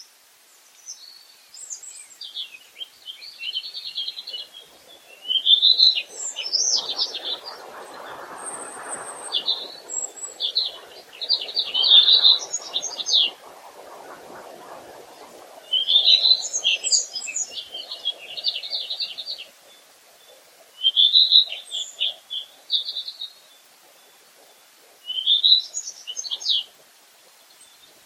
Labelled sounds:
Common Redstart (Phoenicurus phoenicurus)
- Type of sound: song